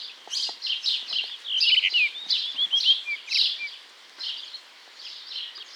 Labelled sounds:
Blue Rock Thrush (Monticola solitarius)
- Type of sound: song
- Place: Port-Vendres, Pyrénées-Orientales, Occitanie, France
- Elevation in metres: 40
- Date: 2018-05-20 06:00